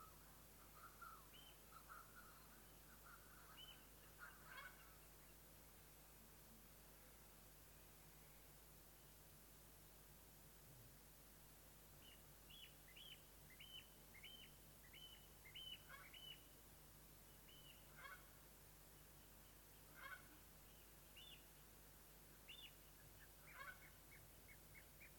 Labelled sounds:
Canada Goose (Branta canadensis)
- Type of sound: call